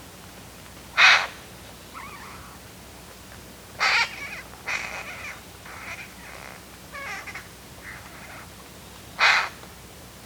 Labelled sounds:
Crested Satinbird (Cnemophilus macgregorii)
- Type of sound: call